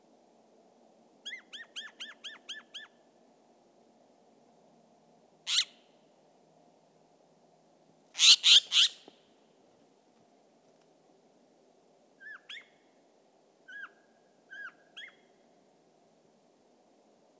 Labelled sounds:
Siberian Jay (Perisoreus infaustus)
- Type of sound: call
- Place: Överrödå, Umeå, Västerbottens län, Sweden
- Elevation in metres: 280
- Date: 2018-10-24 10:00